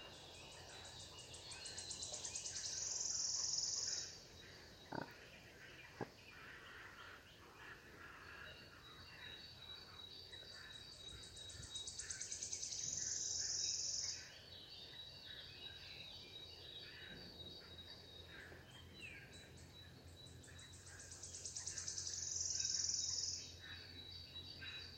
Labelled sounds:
Wood Warbler (Phylloscopus sibilatrix)
- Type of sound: song